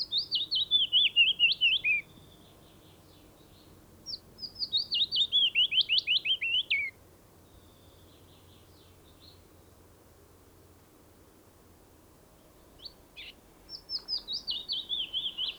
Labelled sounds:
Willow Warbler (Phylloscopus trochilus)
- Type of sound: song